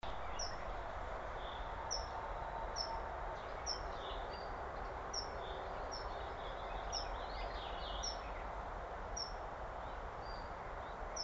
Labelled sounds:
Tree Pipit (Anthus trivialis)
- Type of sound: alarm call, call
- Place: Cheboksary, gorod Cheboksary, Chuvashia, Russian Federation
- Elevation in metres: 180
- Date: 2013-06-22 12:30